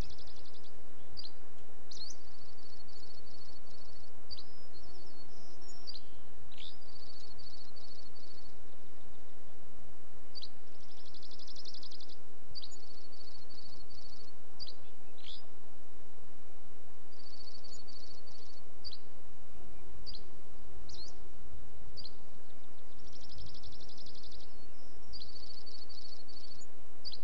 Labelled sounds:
American Dusky Flycatcher (Empidonax oberholseri)
- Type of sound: song